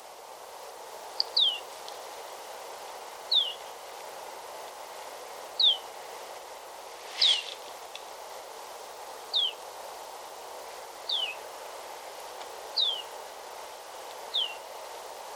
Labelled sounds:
Snow Bunting (Plectrophenax nivalis)
- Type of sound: call, flight call
- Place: Kungsbacka Municipality, Halland County, Sweden
- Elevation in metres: 0
- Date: 2023-11-12 09:00